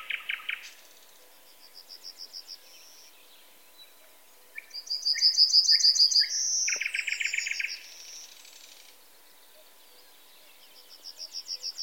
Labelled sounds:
Thrush Nightingale (Luscinia luscinia)
- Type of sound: song